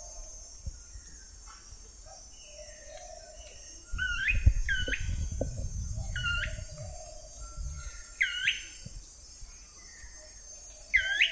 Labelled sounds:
Blue-backed Manakin (Chiroxiphia pareola)